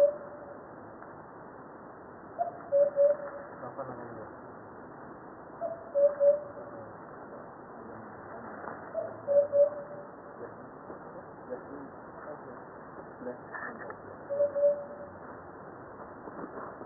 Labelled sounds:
Sunda Cuckoo (Cuculus lepidus)
- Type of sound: song